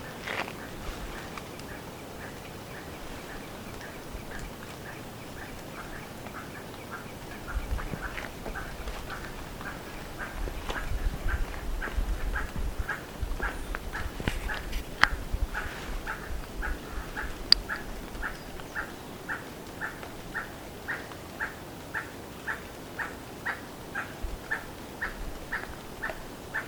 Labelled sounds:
Ochre-breasted Brushfinch (Atlapetes semirufus)
- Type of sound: song